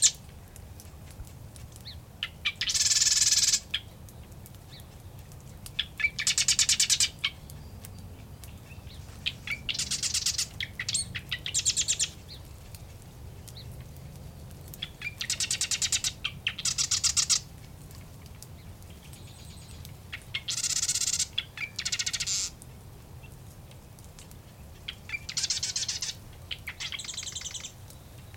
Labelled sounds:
Marsh Wren (Cistothorus palustris)
- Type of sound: song